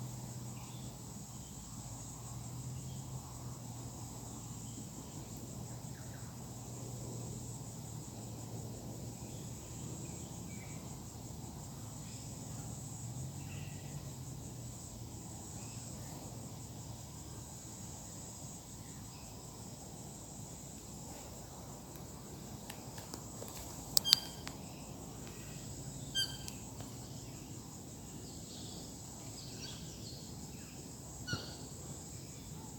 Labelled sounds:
Silver-crowned Friarbird (Philemon argenticeps)
- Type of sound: call